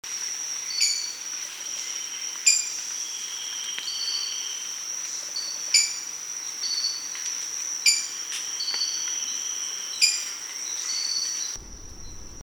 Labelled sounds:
White-bellied Tody-Tyrant (Hemitriccus griseipectus)
- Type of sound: call
- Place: Estação Ecológica de Murici, Alagoas, Brazil
- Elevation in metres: 110
- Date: 2001-11-11 06:59